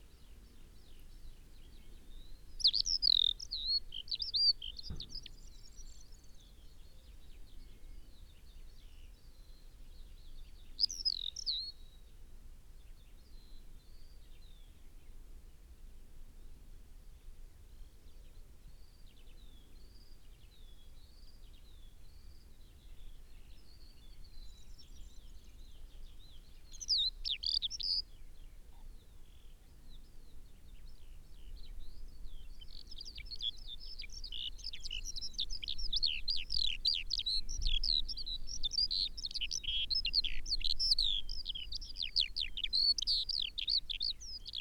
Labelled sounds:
Eurasian Skylark (Alauda arvensis)
- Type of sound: call, flight call
- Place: Ryedale District (near Helperthorpe), North Yorkshire, England, United Kingdom
- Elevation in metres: 80
- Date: 2013-06-30 07:02
- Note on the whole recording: Skylark call ... not filtered ... parabolic